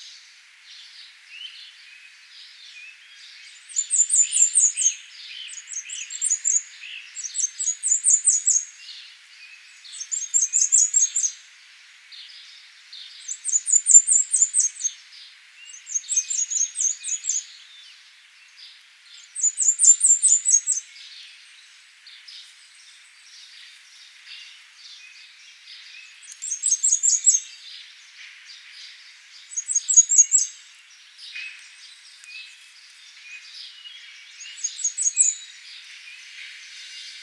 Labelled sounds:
Cape May Warbler (Setophaga tigrina)
- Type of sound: song